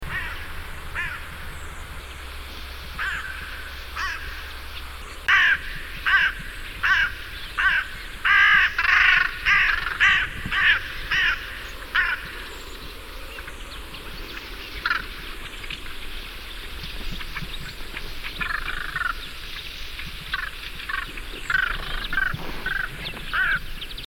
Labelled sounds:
Carrion Crow (Corvus corone)
- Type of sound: call
- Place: Sweden Hjälstaviken, Uppland, Sweden
- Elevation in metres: 0
- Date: 1991-10-02 10:10